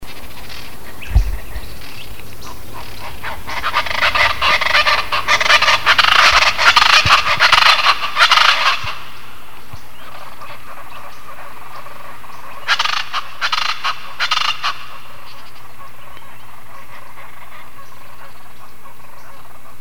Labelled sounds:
West Mexican Chachalaca (Ortalis poliocephala)
- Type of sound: song
- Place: Guiengola ruins, NW of Tehuantepec, Oaxaca, Mexico
- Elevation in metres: 90
- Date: 2000-03-15 07:50
- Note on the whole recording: Song chorus from several individuals in dense deciduous thorn scrub